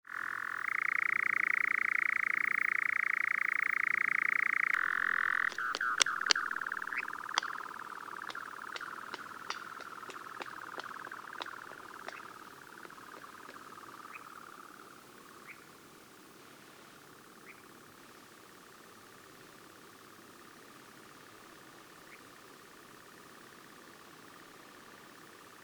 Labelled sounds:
European Nightjar (Caprimulgus europaeus)
- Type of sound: call, song, call and wingflap
- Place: Mohemmet, Skallhult, Brevik Västergötland, Sweden
- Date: 2010-07-22 23:47
- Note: Slow song